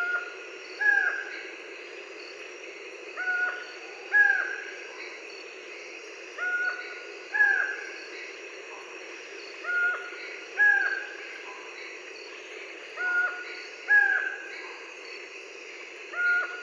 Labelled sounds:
Lined Forest Falcon (Micrastur gilvicollis)
- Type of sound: song